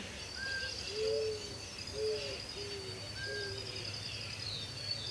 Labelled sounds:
Eared Dove (Zenaida auriculata)
- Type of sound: song
- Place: Carrancas, State of Minas Gerais, Brazil
- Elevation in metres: 1000
- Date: 2021-11-18 07:00